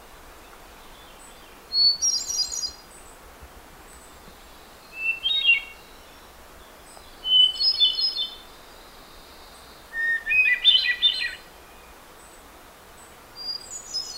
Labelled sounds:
Hermit Thrush (Catharus guttatus)
- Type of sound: song